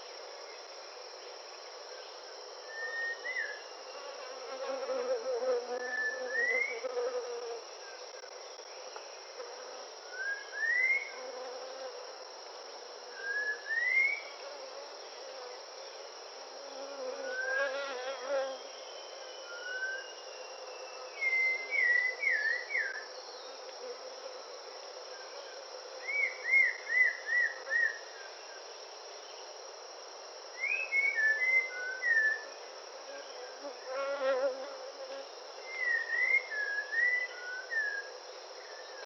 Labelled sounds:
Rufous-tailed Shama (Copsychus pyrropygus)
- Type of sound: song